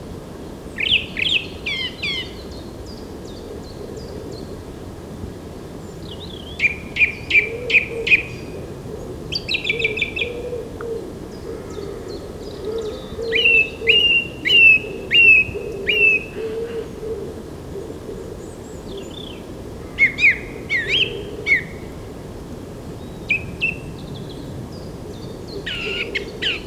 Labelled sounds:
Song Thrush (Turdus philomelos)
- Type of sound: song
- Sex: male
- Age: adult
- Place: Arrondissement de Gap (near Réallon), Hautes-Alpes, Provence-Alpes-Côte d'Azur, France
- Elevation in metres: 1400
- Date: 2023-03-28 08:30